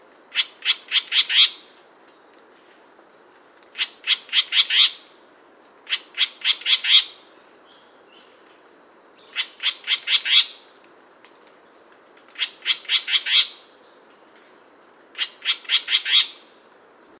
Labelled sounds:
Southern Shrikebill (Clytorhynchus pachycephaloides)
- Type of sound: alarm call